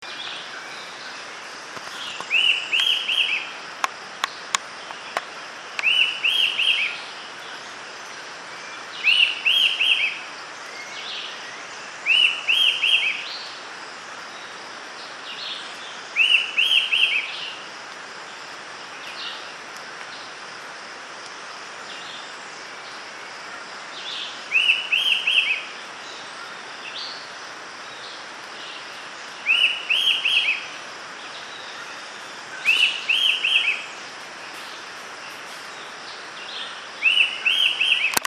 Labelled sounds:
Rufous-tailed Attila (Attila phoenicurus)
- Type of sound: song
- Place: PN Aparados da Serra, Brazil
- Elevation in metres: 200
- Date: 2016-11-26 18:30